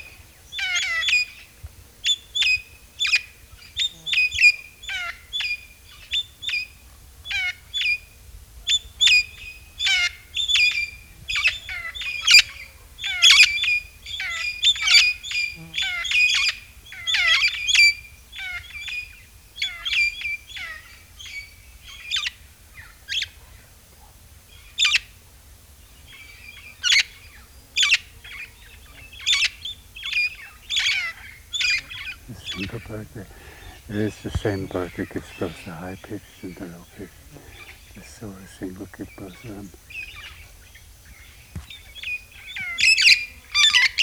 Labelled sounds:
Red-lored Amazon (Amazona autumnalis)
- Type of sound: call